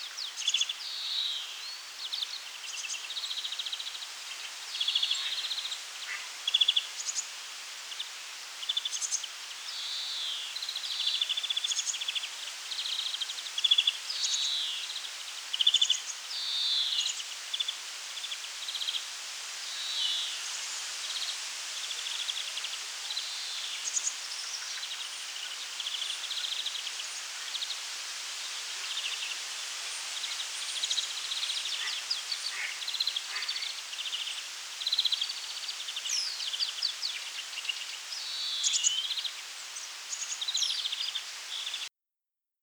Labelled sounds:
European Greenfinch (Chloris chloris)